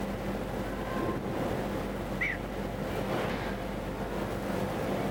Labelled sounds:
Little Bittern (Ixobrychus minutus)
- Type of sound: nocturnal flight call
- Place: Plaça Vila VNG - Catalunya, Spain
- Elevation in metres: 20
- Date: 2022-08-07 03:14